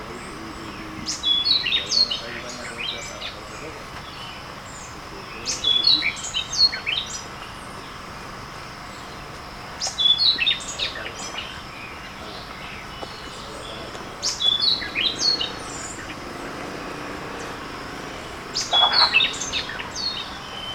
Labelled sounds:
Orange-billed Nightingale-Thrush (Catharus aurantiirostris)
- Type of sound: song
- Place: near La Minca below RNA El Dorado, Sierra de Santa Marta, Magdalena, Colombia
- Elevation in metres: 800
- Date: 2016-04-03 07:00